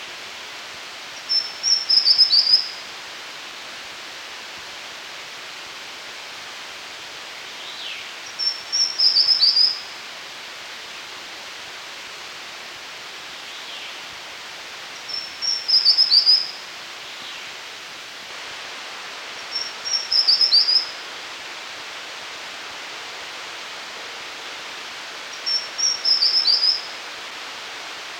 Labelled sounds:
Taiwan Cupwing (Pnoepyga formosana)
- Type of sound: song
- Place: Taiwan, Nantou County, Taiwan Province
- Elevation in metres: 1200
- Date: 1984-07-10 10:15
- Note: One in dense undergrowth, in broadleaf forest on steep slope, close to stream